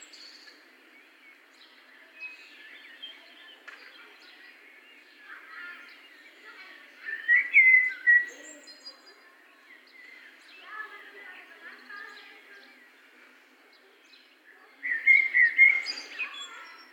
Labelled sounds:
Common Blackbird (Turdus merula)
- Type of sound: song